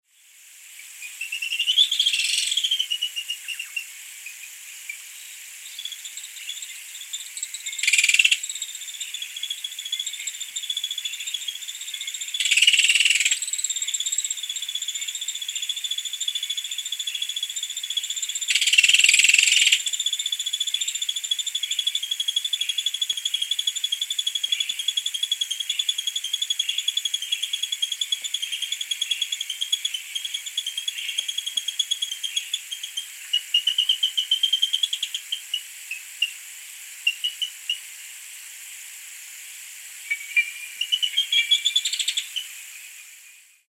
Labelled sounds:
Dark-bellied Cinclodes (Cinclodes patagonicus)
- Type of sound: song
- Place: PN Lago Puelo, Chubut, Argentina
- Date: 1999-07-09